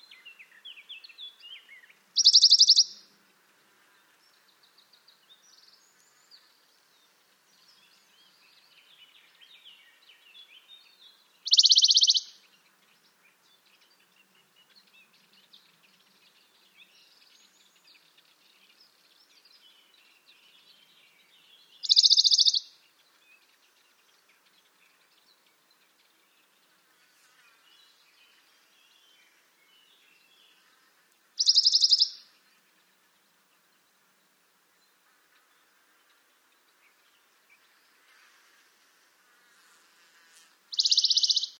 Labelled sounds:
Western Bonelli's Warbler (Phylloscopus bonelli)
- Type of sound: song